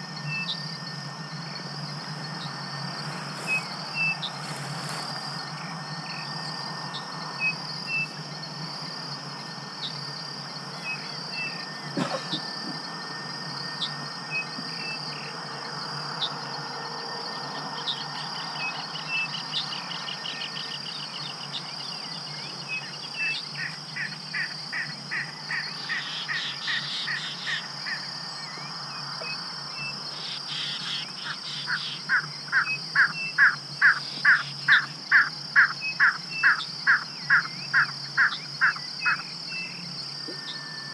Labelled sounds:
Giant Snipe (Gallinago undulata)
- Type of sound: song